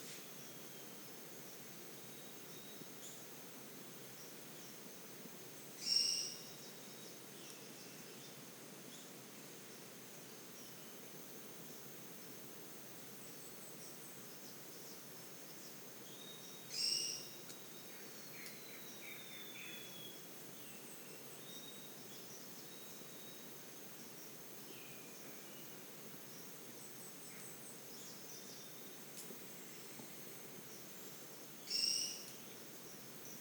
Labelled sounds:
Sharpbill (Oxyruncus cristatus)
- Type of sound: song